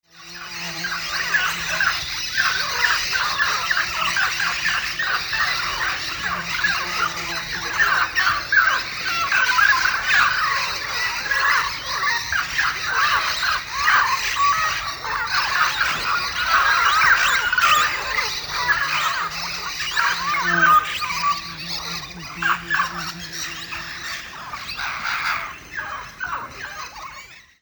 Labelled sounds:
Yellow-crowned Amazon (Amazona ochrocephala)
- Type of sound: call, calls
- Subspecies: nattereri
- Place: Orellana: Añangu, s-bank Río Napo, Ecuador
- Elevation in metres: 220
- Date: 1995-12-15 7:15